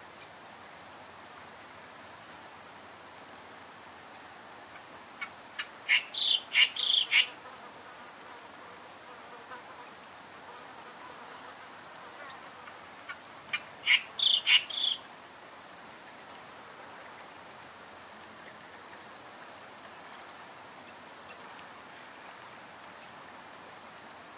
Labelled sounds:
Clamorous Reed Warbler (Acrocephalus stentoreus)
- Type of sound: song